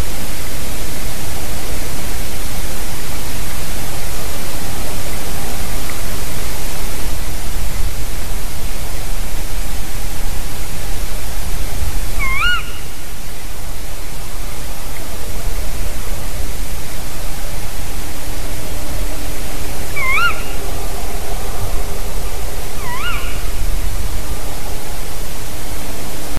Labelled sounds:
Tawny Owl (Strix aluco)
- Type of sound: call